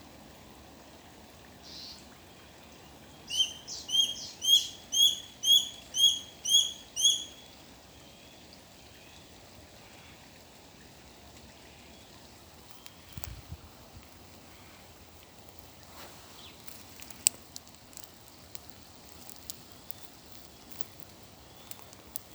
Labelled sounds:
Grey Goshawk (Accipiter novaehollandiae)
- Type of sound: call
- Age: juvenile
- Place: Charles Darwin University, Darwin Municipality, Northern Territory, Australia
- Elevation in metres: 10
- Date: 2023-08-19 10:23
- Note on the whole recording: calls from an immature bird perched over creek, hunting